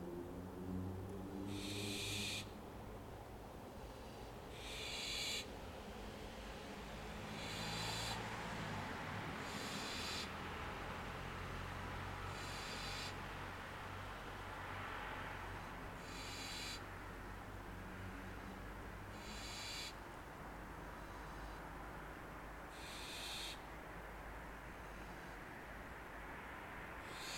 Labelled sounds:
Western Barn Owl (Tyto alba)